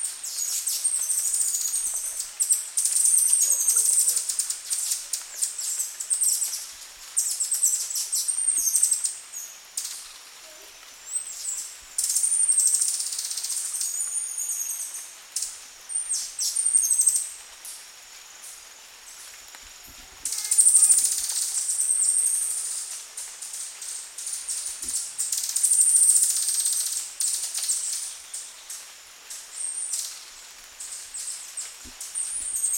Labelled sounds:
Crimson Topaz (Topaza pella)
- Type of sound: alarm call